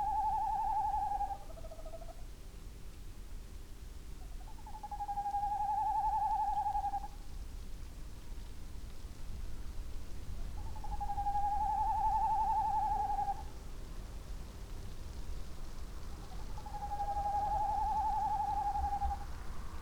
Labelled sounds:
Tawny Owl (Strix aluco)